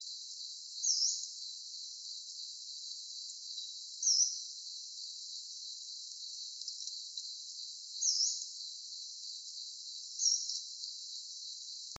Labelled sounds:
Yellow-browed Warbler (Phylloscopus inornatus)
- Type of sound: call
- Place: Lao Cai, Vietnam
- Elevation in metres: 160
- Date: 2009-04-07 09:00